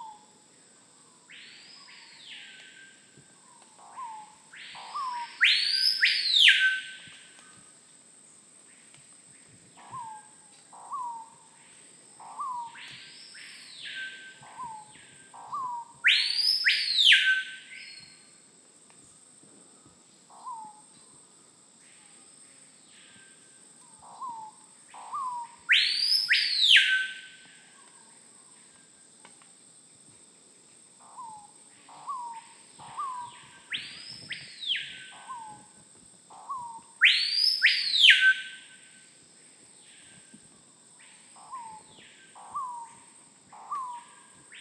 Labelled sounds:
Screaming Piha (Lipaugus vociferans)
- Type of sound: song